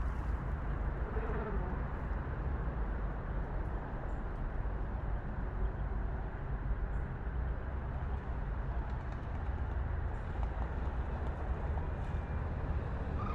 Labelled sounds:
Great Cormorant (Phalacrocorax carbo)
- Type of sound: call
- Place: Genneper Parken, Eindhoven, Noord-Brabant, Netherlands
- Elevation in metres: 20
- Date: 2021-09-22 12:48